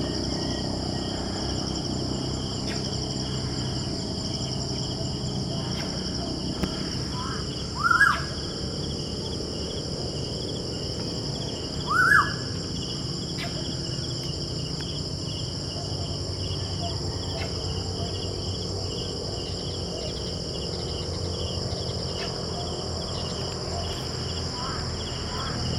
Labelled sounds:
Asian Koel (Eudynamys scolopaceus)
- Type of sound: call